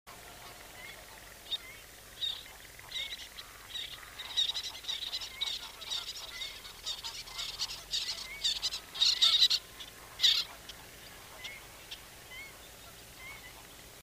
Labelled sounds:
Little Tern (Sternula albifrons)
- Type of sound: flight call
- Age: juvenile
- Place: salinas de bonanza, sanlúcar de barrameda, cádiz, andalucía, Spain
- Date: 2016-08-07